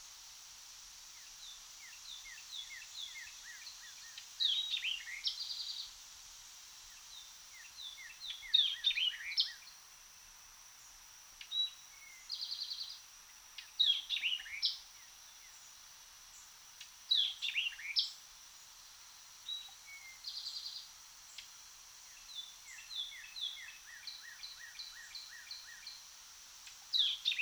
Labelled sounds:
White-eyed Vireo (Vireo griseus)
- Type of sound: song